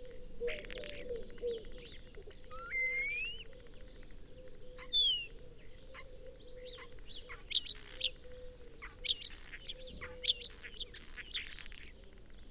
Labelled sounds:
Common Starling (Sturnus vulgaris)
- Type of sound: call